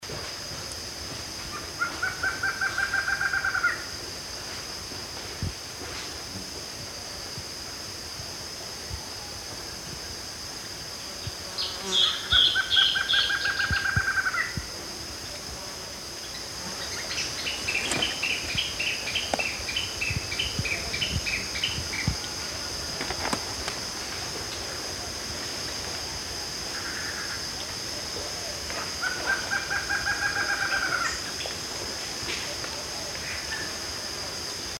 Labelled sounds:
Lined Antshrike (Thamnophilus tenuepunctatus)
- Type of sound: song
- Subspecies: tenuifasciatus
- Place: Napo: Napo Galeras, Ecuador
- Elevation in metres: 1175
- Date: 2005-04-03 06:55